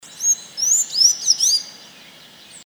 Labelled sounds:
Sayaca Tanager (Thraupis sayaca)
- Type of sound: canto
- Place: Sítio do Barba, Fortaleza-CE, Ceará, Brazil
- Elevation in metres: 30
- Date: 2017-02-11 12:10
- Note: remarks:1 Adulto; habitat:Área urbana arborizada; recorder:Sony PCM-M10; microphone:Sennheiser ME-066; volume setting:5.; weather:Nublado